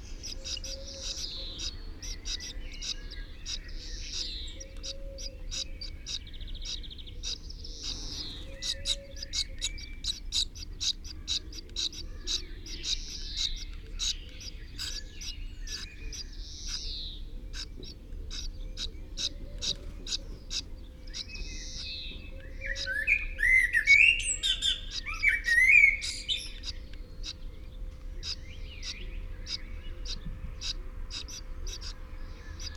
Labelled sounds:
Common House Martin (Delichon urbicum)